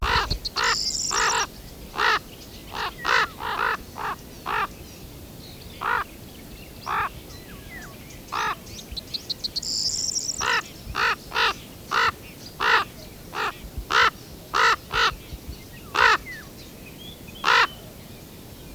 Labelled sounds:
Northern Raven (Corvus corax)
- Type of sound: call
- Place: Culpiu, Ceuasu de Campie, Mureș County, Romania
- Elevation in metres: 340
- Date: 2022-05-21 08:06